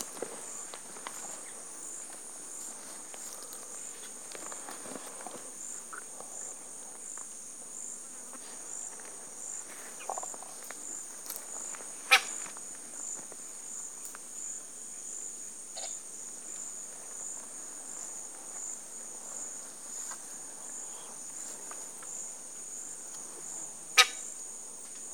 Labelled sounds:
Azure-naped Jay (Cyanocorax heilprini)
- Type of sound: call